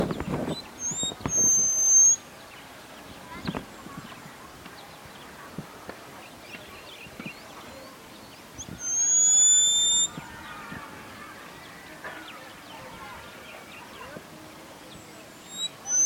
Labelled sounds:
Short-clawed Lark (Certhilauda chuana)
- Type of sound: call
- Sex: male
- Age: adult
- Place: Makhado Local Municipality (near Louis Trichardt), Far North, Limpopo, South Africa
- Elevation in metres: 850
- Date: 2018-10-19 14:30
- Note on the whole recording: A male calling from a tree in Vachellia scrub savannah adjacent to a rural village. A Marico Sunbird can be heard calling at 54.6-56.5. The recording ends with three 4-note alarm/contact calls starting at 58.7s